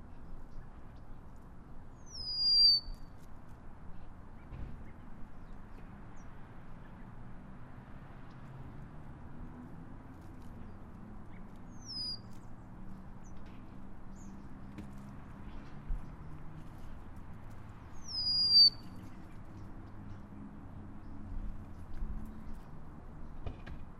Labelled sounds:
Golden-crowned Sparrow (Zonotrichia atricapilla)
- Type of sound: individuals